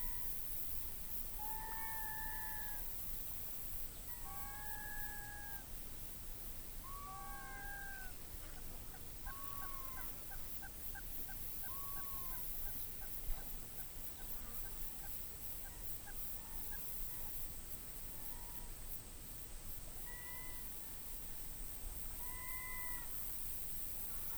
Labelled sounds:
Great Grebe (Podiceps major)
- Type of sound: song